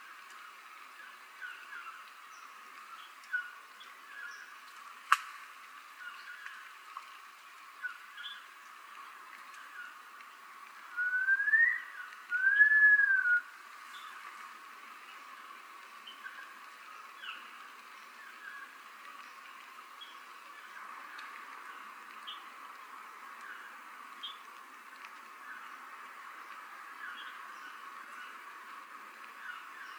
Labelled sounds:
Barred Puffbird (Nystalus radiatus)
- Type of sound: song